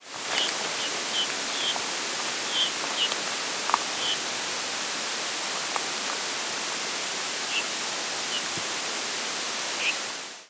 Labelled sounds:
Bar-tailed Lark (Ammomanes cinctura)
- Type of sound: call
- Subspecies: zarudnyi
- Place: Shahrebabak, Kerman Province, Iran
- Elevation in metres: 1700
- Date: 2019-12-06 13:30
- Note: A small group feeding on the ground. High-pass filtered (2000Hz, 6dB)